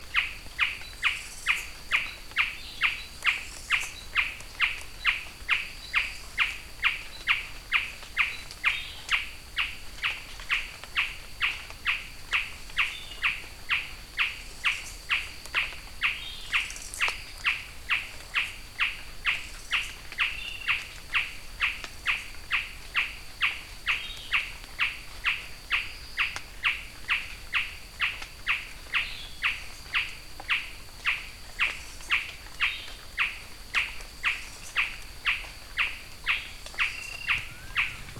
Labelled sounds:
Long-tailed Tapaculo (Scytalopus micropterus)
- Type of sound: song
- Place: San Isidro lodge, Napo, Ecuador
- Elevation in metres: 1800
- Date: 2006-02-13 18:00
- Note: ID certainty 100%. (Archiv. tape 191 side B track 24 seq. B)